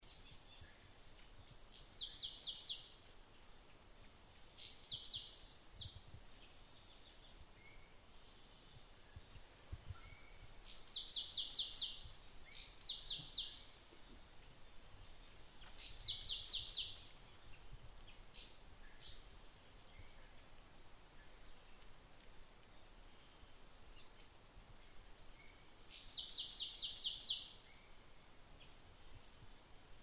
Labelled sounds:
Black-faced Grosbeak (Caryothraustes poliogaster)
- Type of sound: call
- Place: Reserva de la Biosfera Río Plátano - El Copo, frontera entre Olancho y Colon, Honduras
- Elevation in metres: 950
- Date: 2015-07-03 12:30